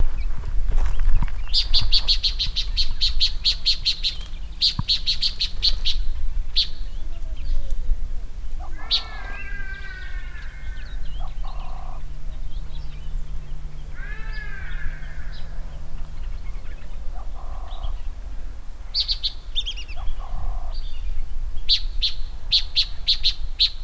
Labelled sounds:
Red-backed Mousebird (Colius castanotus)
- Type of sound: call
- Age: adult
- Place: Mangueiras (ANGOLA BIRDING ROUTE), Angola
- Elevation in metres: 480
- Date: 2021-09-05 10:00
- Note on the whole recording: Three different call types: raspy calls, musical descending series, and quieter dry notes